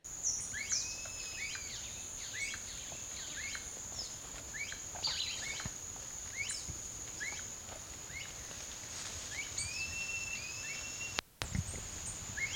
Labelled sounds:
Grey-headed Chachalaca (Ortalis cinereiceps)
- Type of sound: call, song
- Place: Huila, San Agustin, Colombia
- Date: 1990-12-17